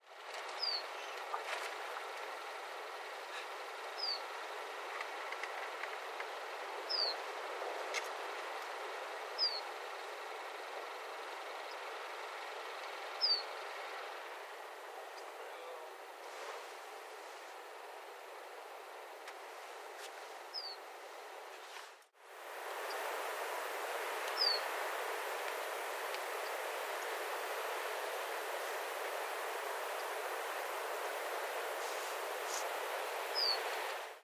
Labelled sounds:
Pine Bunting (Emberiza leucocephalos)
- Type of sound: call
- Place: Tunka wetlands, Tunkinsky District, Buryatia, Russian Federation
- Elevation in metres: 750
- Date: 2019-06-08 18:00